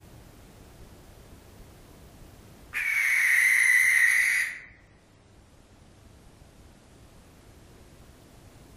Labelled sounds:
Western Barn Owl (Tyto alba)
- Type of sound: flight call, nocturnal flight call
- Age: adult
- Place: Úherce, Plzeň-sever, Plzeňský kraj, Czech Republic
- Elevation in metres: 340
- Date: 2023-03-29 01:30